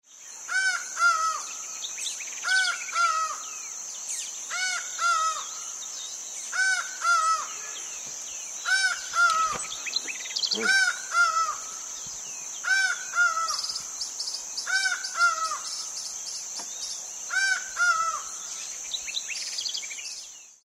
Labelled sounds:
Laughing Falcon (Herpetotheres cachinnans)
- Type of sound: call
- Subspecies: cachinnans
- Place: Reserva Natural Cauquitá, Colombia
- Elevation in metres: 1100
- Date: 2018-12-02 09:00